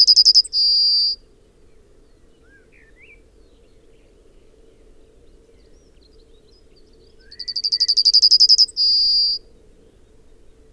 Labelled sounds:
Yellowhammer (Emberiza citrinella)
- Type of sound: song